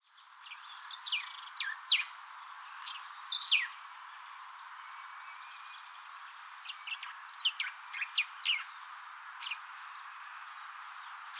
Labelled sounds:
White-browed Sparrow-Weaver (Plocepasser mahali)
- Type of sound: call
- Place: UrbanCamp (near Windhoek), Khomas Region, Namibia
- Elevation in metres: 1700
- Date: 2023-08-12 07:42